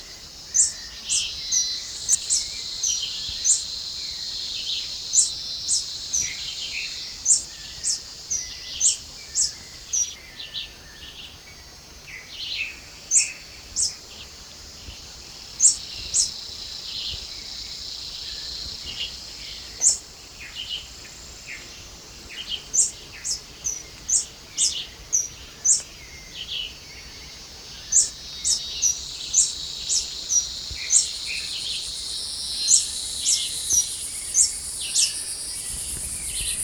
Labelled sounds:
Scale-throated Hermit (Phaethornis eurynome)
- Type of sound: song
- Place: Mata do Pessetti, Morro Grande, Santa Catarina, Brazil
- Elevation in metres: 80
- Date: 2014-12-16 11:00